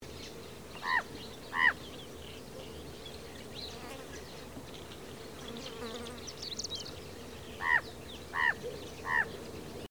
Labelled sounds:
Fan-tailed Raven (Corvus rhipidurus)
- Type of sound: call
- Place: Dhofar Governorate, Oman
- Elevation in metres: 600
- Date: 2018-11-15 15:50